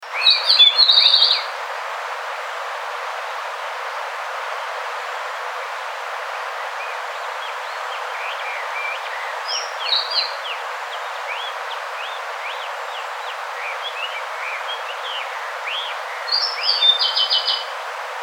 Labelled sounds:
White-spectacled Warbler (Phylloscopus intermedius)
- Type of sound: song
- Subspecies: intermedius
- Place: Emei Feng summit, China
- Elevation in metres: 1500
- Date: 2019-05-19 17:45